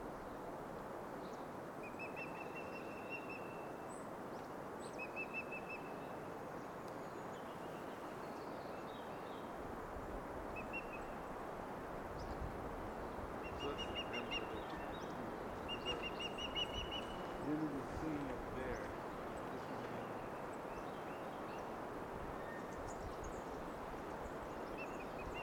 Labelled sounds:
Western Osprey (Pandion haliaetus)
- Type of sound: song
- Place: Laramie River Road, Larimer County, Colorado, United States
- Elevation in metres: 2600
- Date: 2017-05-13 06:45